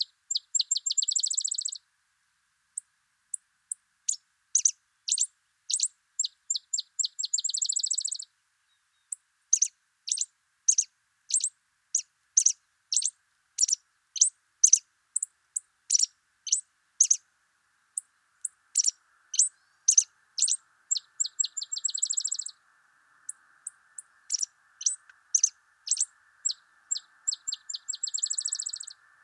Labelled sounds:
Botteri's Sparrow (Peucaea botterii)
- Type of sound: subsong